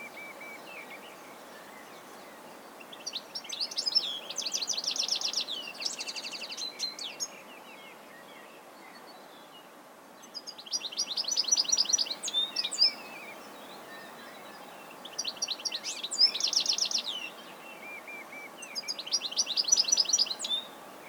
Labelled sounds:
European Goldfinch (Carduelis carduelis)
- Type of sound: song